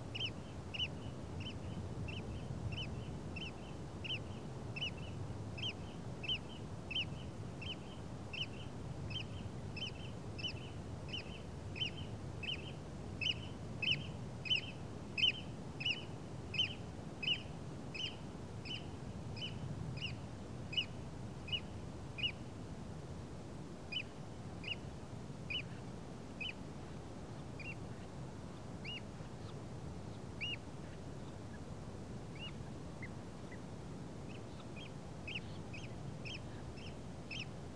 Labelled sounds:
Eurasian Oystercatcher (Haematopus ostralegus)
- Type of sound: nocturnal flight call